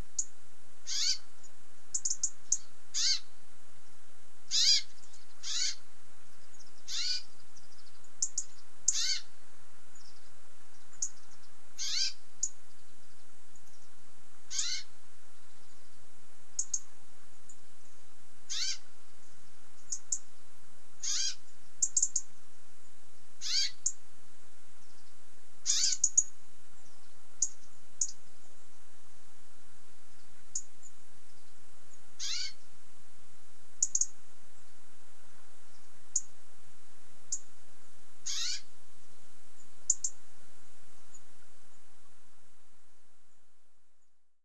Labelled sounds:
Brambling (Fringilla montifringilla)
- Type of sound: call